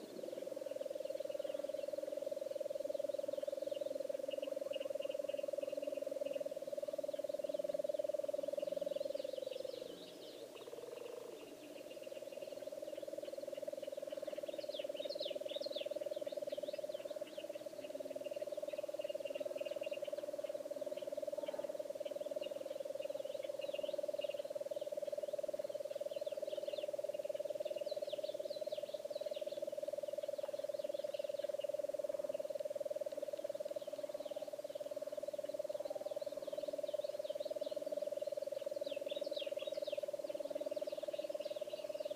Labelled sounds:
Lesser Nighthawk (Chordeiles acutipennis)
- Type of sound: song